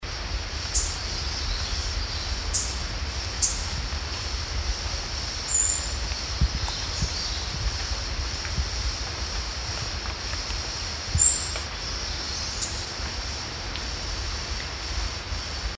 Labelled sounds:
Mottled Flowerpecker (Dicaeum tristrami)
- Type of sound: call
- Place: Solomon Islands Baranaigasi Ridge, Makira, Solomon Islands
- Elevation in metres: 900
- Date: 2006-12-02 05:55